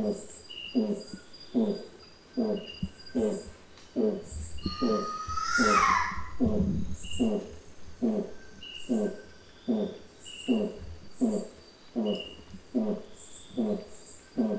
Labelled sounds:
Brown Wood Owl (Strix leptogrammica)
- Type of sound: call